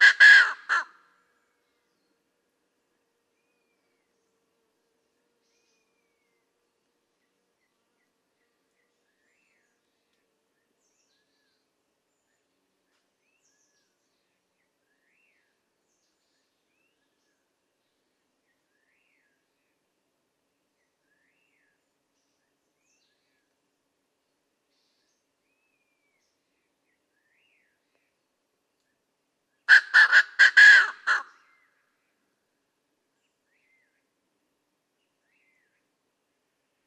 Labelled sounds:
Koklass Pheasant (Pucrasia macrolopha)
- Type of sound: call